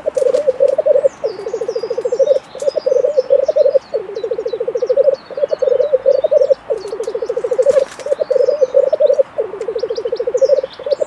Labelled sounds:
Black Grouse (Lyrurus tetrix)
- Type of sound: song